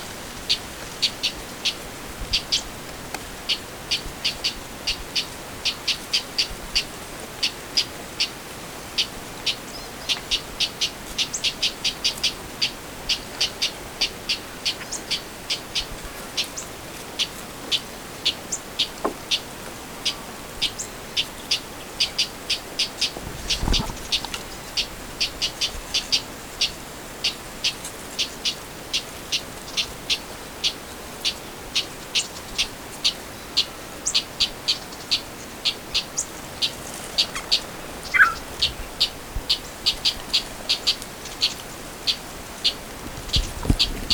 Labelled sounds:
Kilombero Weaver (Ploceus burnieri)
- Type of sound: call
- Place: Kilombero river (sailing on the river), near Ifakara bridge, Ulanga, Morogoro Region, Tanzania
- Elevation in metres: 245
- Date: 2019-06-29 13:38